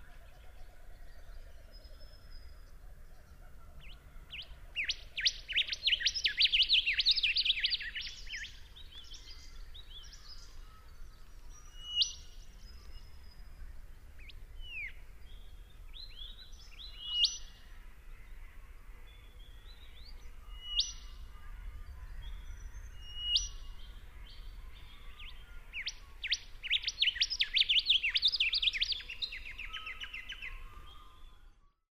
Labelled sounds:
Rufous Whistler (Pachycephala rufiventris)
- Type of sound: song